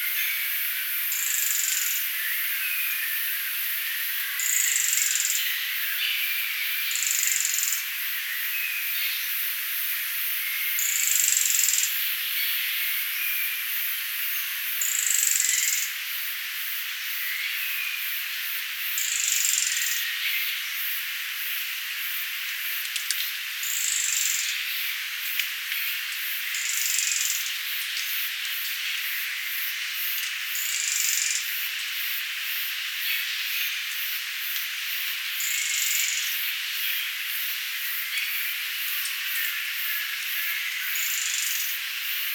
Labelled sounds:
Swynnerton's Robin (Swynnertonia swynnertoni)